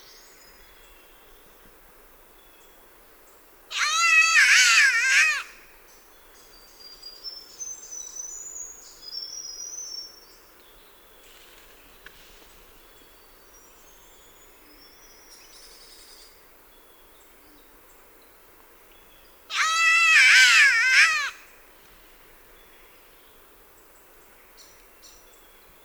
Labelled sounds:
Green Catbird (Ailuroedus crassirostris)
- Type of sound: call